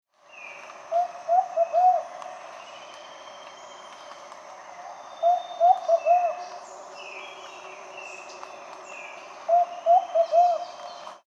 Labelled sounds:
Short-billed Pigeon (Patagioenas nigrirostris)
- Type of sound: song
- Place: Carara NP area, Puntarenas, Costa Rica
- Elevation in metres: 10
- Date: 2010-03-23 05:30
- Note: (Background: Chestnut-backed Antbird, Long-billed Gnatwren)